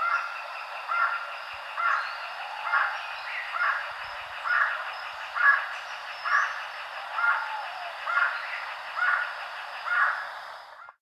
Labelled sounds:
Chestnut-tipped Toucanet (Aulacorhynchus derbianus)
- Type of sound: song